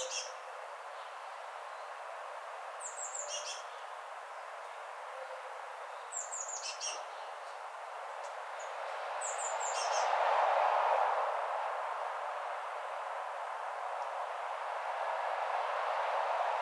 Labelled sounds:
Eurasian Blue Tit (Cyanistes caeruleus)
- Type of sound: call